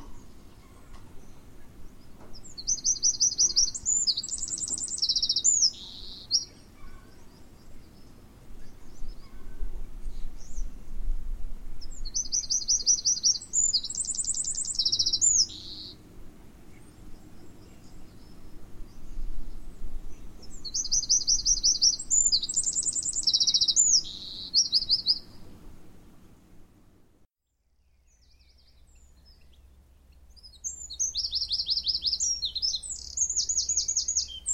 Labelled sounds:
Eurasian Wren (Troglodytes troglodytes)
- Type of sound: song